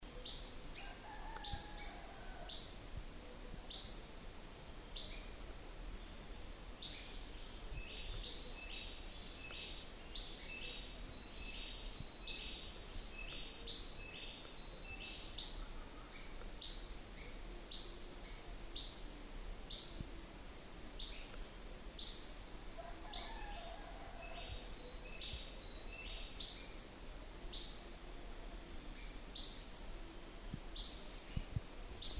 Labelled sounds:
Variegated Bristle Tyrant (Pogonotriccus poecilotis)
- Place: La Argentina.Vereda.Quebrada Negra. Huila., Colombia
- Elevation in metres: 1600
- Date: 2010-03-09 17:10